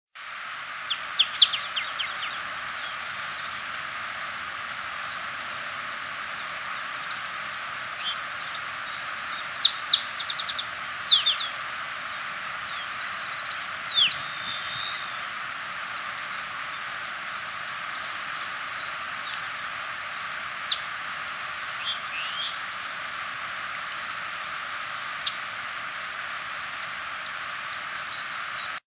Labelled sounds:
Yellow-winged Blackbird (Agelasticus thilius)
- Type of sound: song
- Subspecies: petersii
- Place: Reserva Ecológica Costanera Sur, Buenos Aires, Argentina
- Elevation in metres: 0